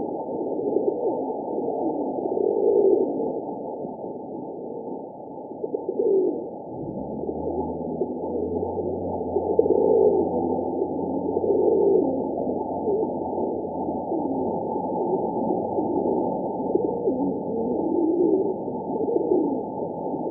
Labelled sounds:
Rock Dove (Columba livia)
- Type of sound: call